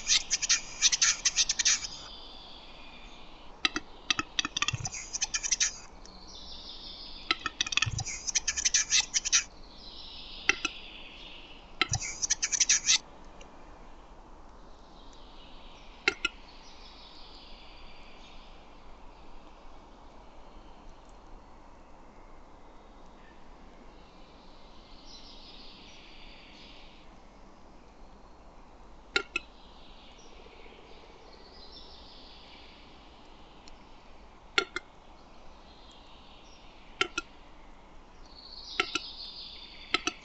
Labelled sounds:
Western Capercaillie (Tetrao urogallus)